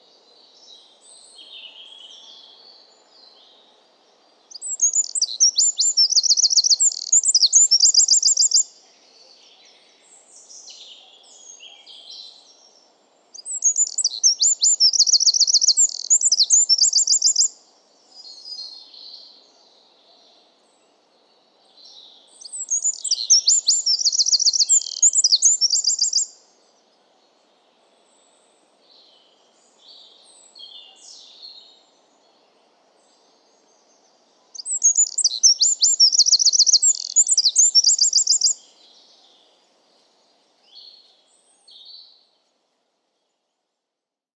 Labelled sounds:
Eurasian Wren (Troglodytes troglodytes)
- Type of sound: song